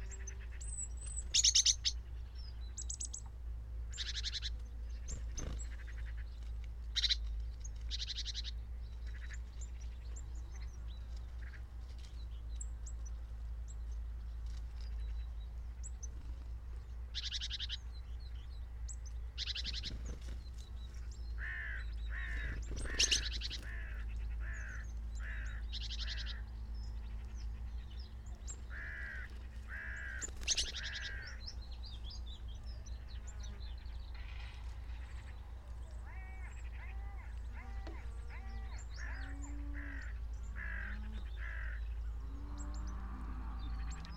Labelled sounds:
Great Tit (Parus major)
- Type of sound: call